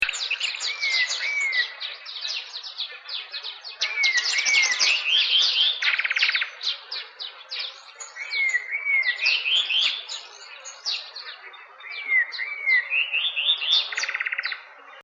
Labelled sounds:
Grey-capped Warbler (Eminia lepida)
- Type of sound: song
- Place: Gashora, Bugesera, Rwanda
- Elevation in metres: 1340
- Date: 2010-04-22 10:14